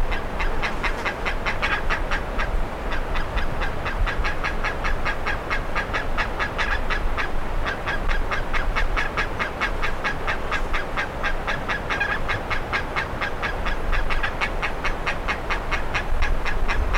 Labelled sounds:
Andean Guan (Penelope montagnii)
- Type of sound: call